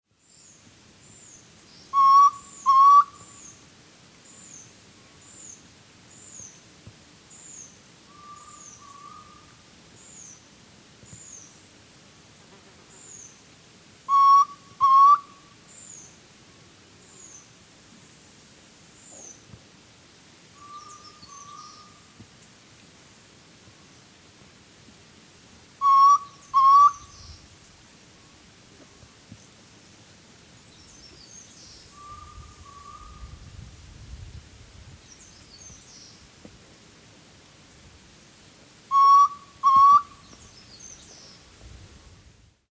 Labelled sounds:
White-throated Antpitta (Grallaria albigula)
- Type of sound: song
- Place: Jujuy: 4 km WNW monolith in PN Calilegua, Argentina
- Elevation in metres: 1500
- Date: 2000-02-06 19:40
- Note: Tape ref. (B 403-417)